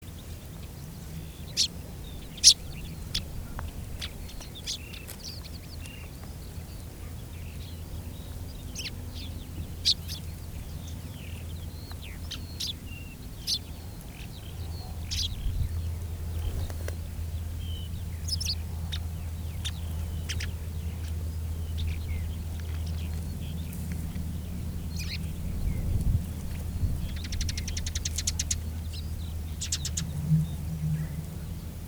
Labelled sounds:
Eurasian Tree Sparrow (Passer montanus)
- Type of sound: call
- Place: Martuk District, Aktobe, Kazakhstan
- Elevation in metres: 200
- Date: 2014-04-27 16:00